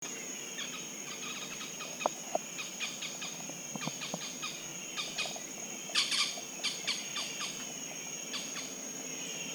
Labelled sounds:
Ochre-marked Parakeet (Pyrrhura cruentata)
- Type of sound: flight call
- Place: RPPN Estação Veracel, Porto Seguro, Bahia, Brazil
- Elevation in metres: 90
- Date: 2013-10-19 07:00
- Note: FCF01077 - Fonoteca Casa da Floresta